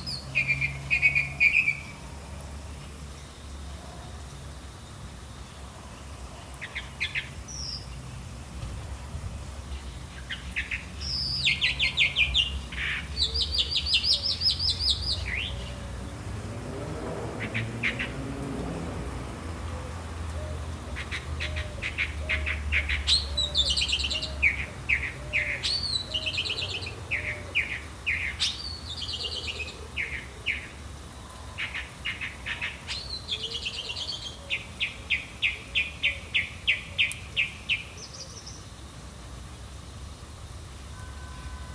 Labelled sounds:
Chalk-browed Mockingbird (Mimus saturninus)
- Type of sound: song